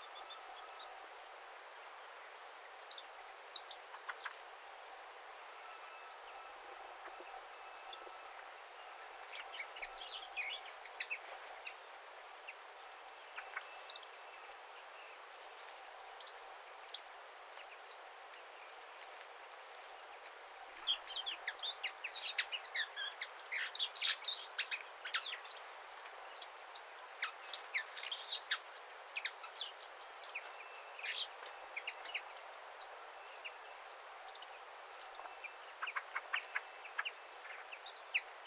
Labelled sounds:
Common Linnet (Linaria cannabina)
- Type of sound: song